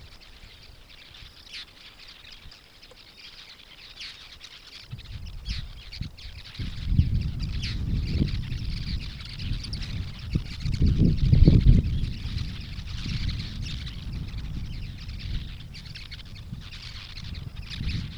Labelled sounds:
South African Cliff Swallow (Petrochelidon spilodera)
- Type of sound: call